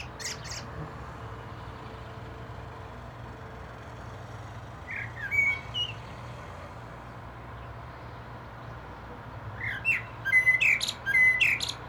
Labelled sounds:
Common Blackbird (Turdus merula)
- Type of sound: song